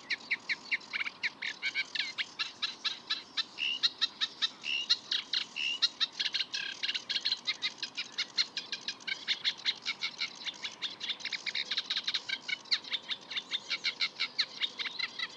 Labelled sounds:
Eurasian Reed Warbler (Acrocephalus scirpaceus)
- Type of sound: song